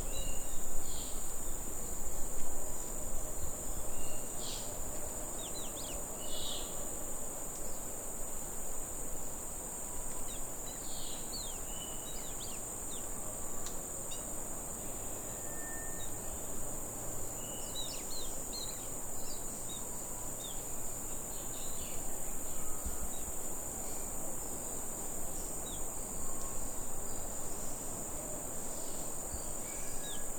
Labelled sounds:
Citrine White-eye (Zosterops semperi)
- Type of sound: call